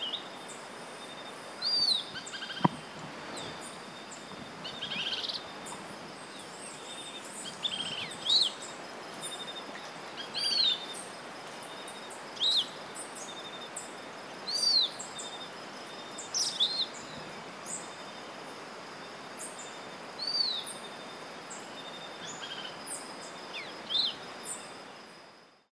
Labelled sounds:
Dark-breasted Spinetail (Synallaxis albigularis)
- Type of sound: song